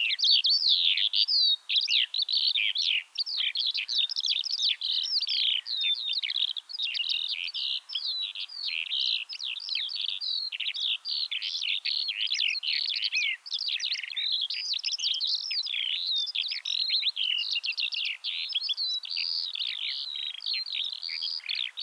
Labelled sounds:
Eurasian Skylark (Alauda arvensis)